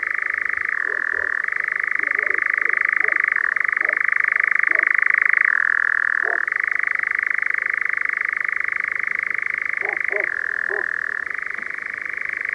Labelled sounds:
European Nightjar (Caprimulgus europaeus)
- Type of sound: song